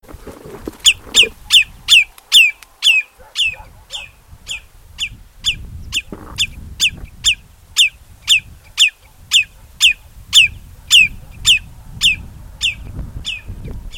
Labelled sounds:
Common Redshank (Tringa totanus)
- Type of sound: alarm call
- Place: Kukkolaforsen, Haparanda Municipality, Norrbottens län, Sweden
- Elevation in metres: 20
- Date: 2018-07-12 15:00
- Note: I drive along road #99 to Haparanda when I see the bird sitting on a wire. I get out to take pictures and the bird start to fly around me giving alarm call. So I suspect the bird is sitting as a look-out on the wire guarding the nest. Picture 1